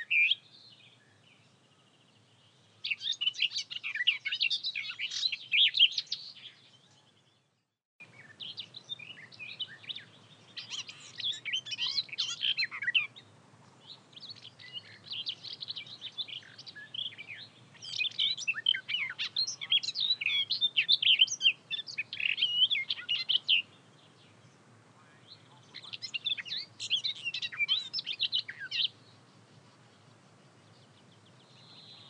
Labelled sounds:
Garden Warbler (Sylvia borin)
- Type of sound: song